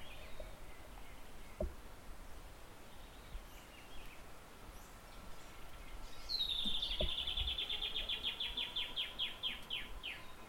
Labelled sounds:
White-bellied Antbird (Myrmeciza longipes)
- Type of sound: song